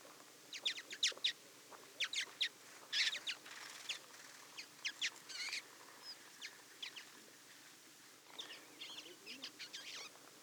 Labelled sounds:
Twite (Linaria flavirostris)
- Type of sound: flight call
- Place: Chandmani, Khovd, Mongolia
- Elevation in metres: 3400
- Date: 2022-10-02 07:30